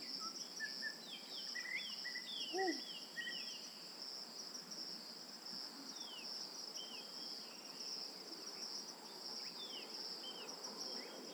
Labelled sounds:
Greyish Eagle-Owl (Bubo cinerascens)
- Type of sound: call